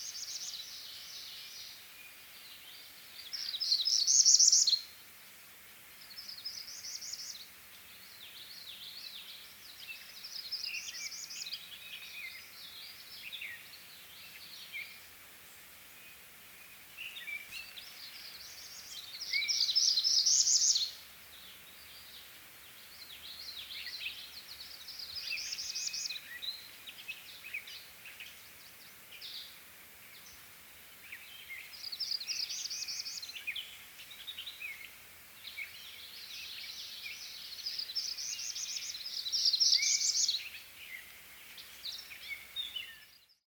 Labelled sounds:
Northern Parula (Setophaga americana)
- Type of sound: song